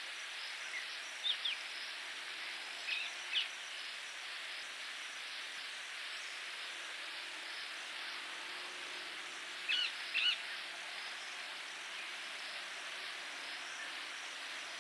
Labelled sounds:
Black-hooded Antwren (Formicivora erythronotos)